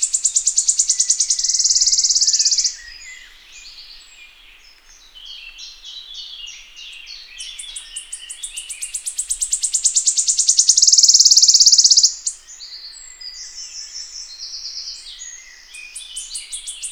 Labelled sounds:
Wood Warbler (Phylloscopus sibilatrix)
- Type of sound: song